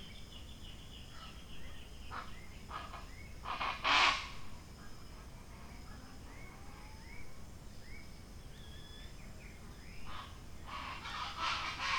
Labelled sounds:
Chaco Chachalaca (Ortalis canicollis)
- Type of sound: call